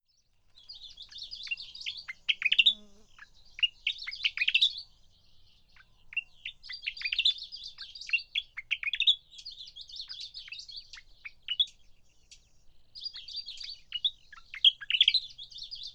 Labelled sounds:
Gray's Grasshopper Warbler (Helopsaltes fasciolatus)
- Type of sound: song
- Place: Kabansky Zakaznik, Buryatiya Republits, Russian Federation
- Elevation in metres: 440
- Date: 2018-06-10 06:30